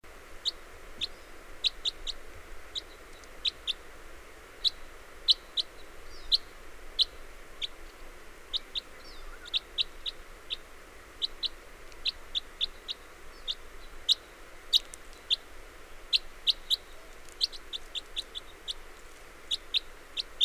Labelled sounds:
Red Crossbill (Loxia curvirostra)
- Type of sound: call, flight call
- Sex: female, male
- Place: Gmina Kościelisko (near Zakopane), tatrzański, małopolskie, Poland
- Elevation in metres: 1100
- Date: 2015-11-13 11:00